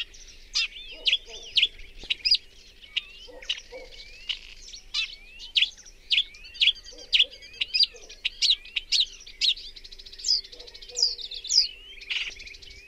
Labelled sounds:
Marsh Warbler (Acrocephalus palustris)
- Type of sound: song